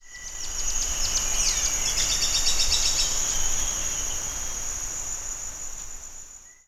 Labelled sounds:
Grey-and-buff Woodpecker (Hemicircus concretus)
- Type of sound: song
- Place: Ulu Segama, Sabah, Borneo, Malaysia
- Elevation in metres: 300